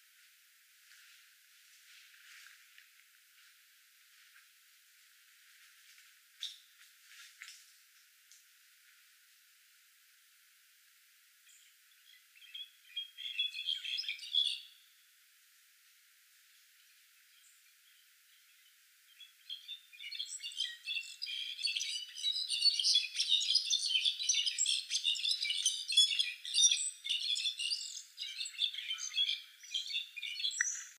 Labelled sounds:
Brown-backed Solitaire (Myadestes occidentalis)
- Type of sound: song